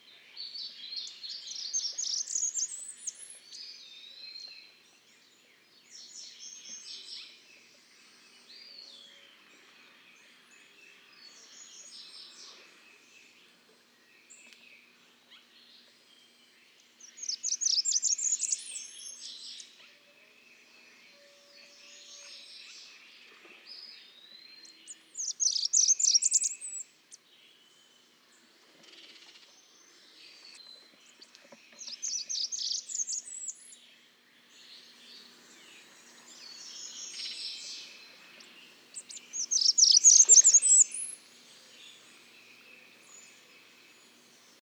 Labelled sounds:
Blackburnian Warbler (Setophaga fusca)